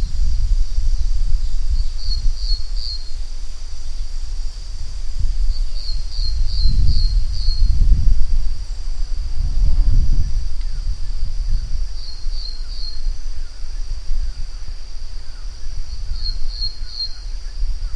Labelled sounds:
Javan Bush Warbler (Locustella montis)
- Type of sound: song